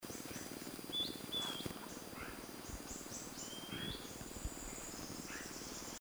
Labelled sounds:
Loja Tyrannulet (Zimmerius flavidifrons)
- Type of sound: call, song
- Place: Campo Verde, Tumbes, Peru
- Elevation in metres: 750
- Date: 2009-06-17 11:30